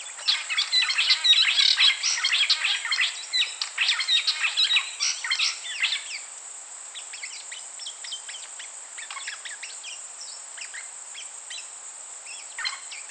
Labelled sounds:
Fork-tailed Drongo (Dicrurus adsimilis)
- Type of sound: call, song
- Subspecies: fugax
- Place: Arabuko-Sokoke Forest, Kenya
- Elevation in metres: 60
- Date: 2018-12-05 17:07